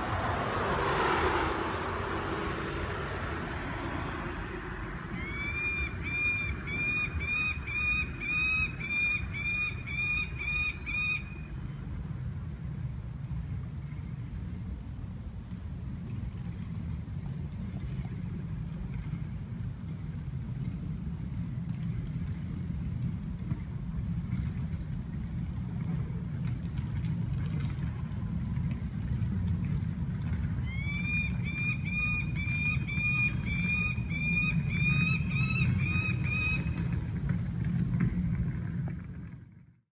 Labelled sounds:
Peregrine Falcon (Falco peregrinus)